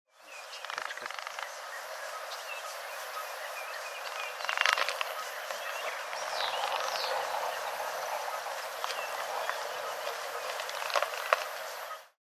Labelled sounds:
Flappet Lark (Mirafra rufocinnamomea)
- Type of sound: wing sound
- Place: Mkhuze Game Reserve, Kwazulu-Natal, South Africa
- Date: 2014-11-04 16:00